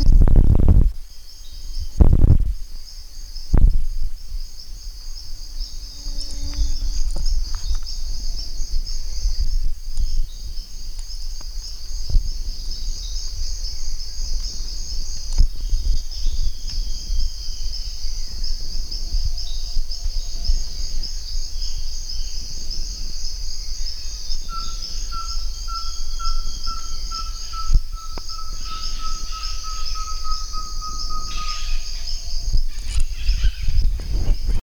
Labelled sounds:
Rusty-belted Tapaculo (Liosceles thoracicus)
- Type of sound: song